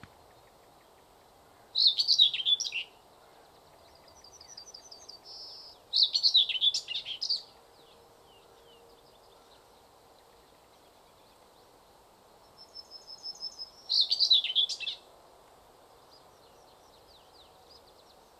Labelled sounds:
Common Whitethroat (Curruca communis)
- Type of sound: song
- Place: V Doleh, Lavrica, Ljubljana, Slovenia
- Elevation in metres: 280
- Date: 2019-05-03 08:30